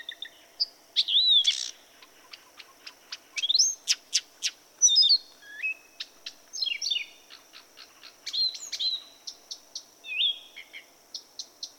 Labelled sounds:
Blyth's Reed Warbler (Acrocephalus dumetorum)